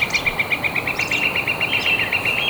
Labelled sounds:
Northern Flicker (Colaptes auratus)
- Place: Knoxville, Knox County, Tennessee, United States
- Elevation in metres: 300
- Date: 2013-07-07 13:30